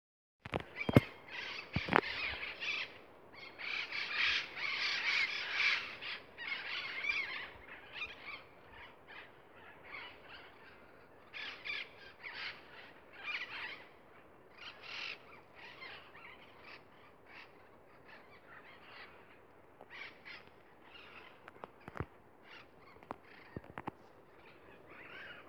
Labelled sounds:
Yellow-eared Parrot (Ognorhynchus icterotis)
- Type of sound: call, song
- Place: Alrededores de Roncesvalles_Tolima, Colombia
- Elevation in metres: 2800
- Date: 2016-06-30 07:00